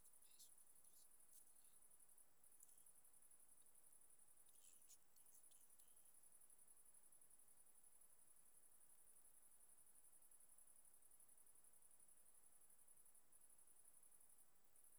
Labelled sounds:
Tessellana tessellata
- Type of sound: calling song
- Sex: male
- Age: adult
- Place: (Aragon – Huesca); Pedruel; road verge, 25VII2021 loc 1, Spain
- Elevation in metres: 635
- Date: 2021-07-25 23:30